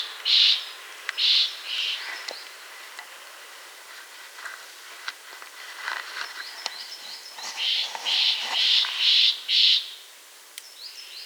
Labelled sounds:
Corsican Nuthatch (Sitta whiteheadi)
- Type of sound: alarm call, call
- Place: Quenza, Corse-du-Sud, Corse, France
- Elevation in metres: 1200
- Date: 2019-04-06 07:00